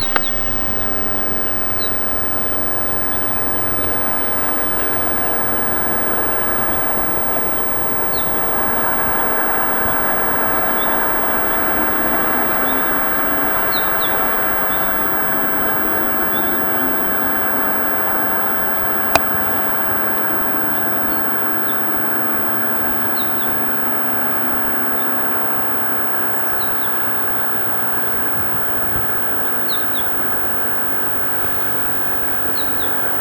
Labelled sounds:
Pine Grosbeak (Pinicola enucleator)
- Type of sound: call, song
- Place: Carle Street, Waterville, Kennebec County, Maine, United States
- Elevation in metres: 40
- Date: 2012-12-29 14:25